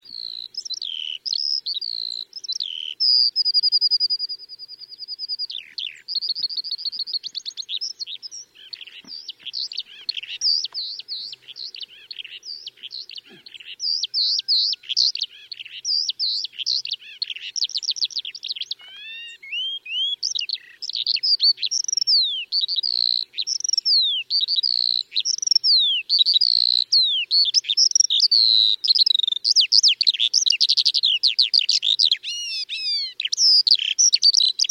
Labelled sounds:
Eurasian Skylark (Alauda arvensis)
- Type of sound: song, song in flight
- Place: L'Anoia (near Veciana), Barcelona, Cataluña, Spain
- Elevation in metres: 550
- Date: 2017-04-11 09:30